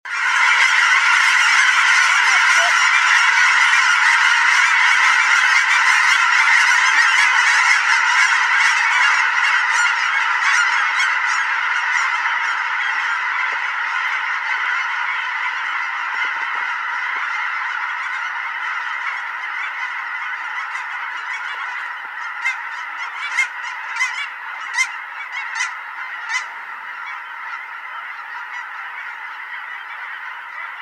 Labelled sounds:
Cackling Goose (Branta hutchinsii)
- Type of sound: call
- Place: William Finley NWR, Bruce Rd Marsh, Willamette Valley (near Corvallis), Benton County, Oregon, United States
- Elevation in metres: 80
- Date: 2018-12-30 14:27